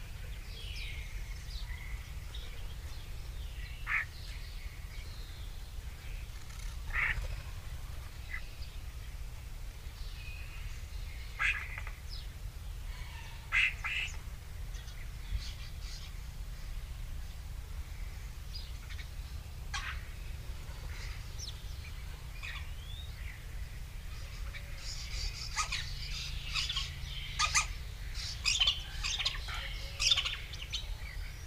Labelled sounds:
Spotless Starling (Sturnus unicolor)